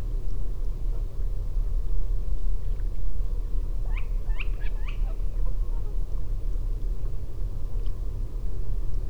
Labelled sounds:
Common Snipe (Gallinago gallinago)
- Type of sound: song
- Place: Tacumshin Lake (East End), County Wexford, Ireland
- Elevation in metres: 0
- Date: 2024-01-07 23:30